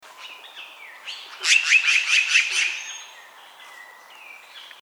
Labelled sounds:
Unicolored Jay (Aphelocoma unicolor)
- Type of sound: call
- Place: Nr Rancho Nuevo, southeast of San Cristóbal de las Casas, Chiapas, Mexico
- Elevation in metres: 2400
- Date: 2015-03-19 08:56